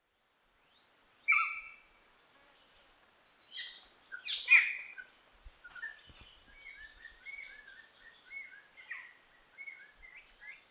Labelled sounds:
Greater Racket-tailed Drongo (Dicrurus paradiseus)
- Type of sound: song
- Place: Forest between Na Pe and Na Sao, Khamkeuth, Bolikhamsai, Laos
- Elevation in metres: 1200
- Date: 2024-01-27 12:30